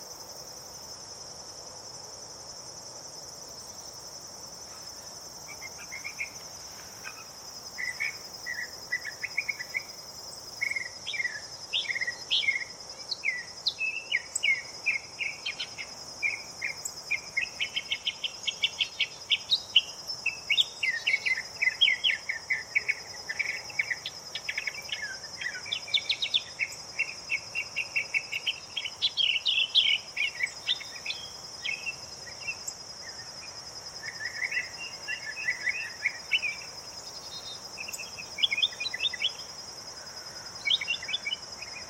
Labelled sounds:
Northern Mockingbird (Mimus polyglottos)
- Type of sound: song